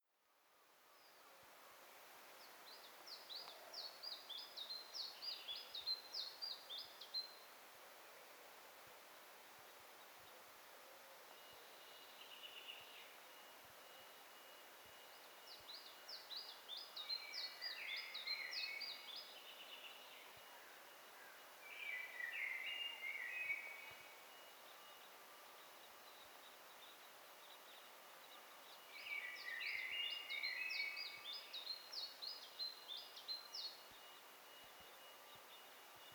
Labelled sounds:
Common Chiffchaff (Phylloscopus collybita)
- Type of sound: song
- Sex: male
- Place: Hel, Puck County, Pomeranian Voivodeship, Poland
- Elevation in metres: 0
- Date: 2021-06-29 08:10
- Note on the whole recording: mixed singer, HPF 600 Hz, 12dB